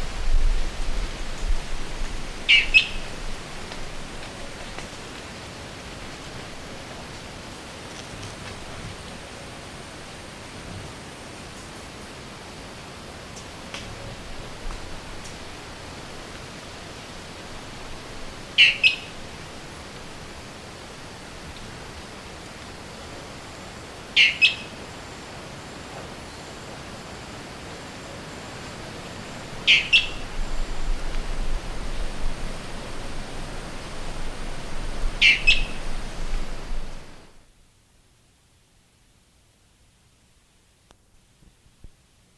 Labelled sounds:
Dwarf Tyrant-Manakin (Tyranneutes stolzmanni)